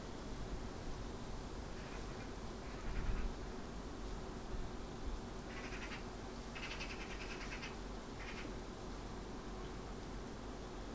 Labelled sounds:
Eurasian Magpie (Pica pica)
- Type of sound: call
- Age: adult
- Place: Episkopi, Paphos, Cyprus
- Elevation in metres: 160
- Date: 2024-03-20 02:32